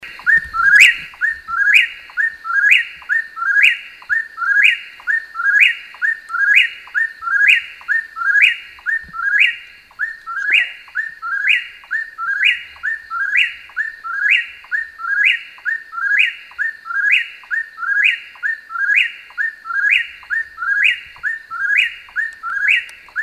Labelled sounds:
Eastern Whip-poor-will (Antrostomus vociferus)
- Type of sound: song
- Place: Foothills Parkway, Walland, Tennessee, United States
- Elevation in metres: 600
- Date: 2013-05-22 21:00
- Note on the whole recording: Singing from saplings and pine forest. after playback of XC135708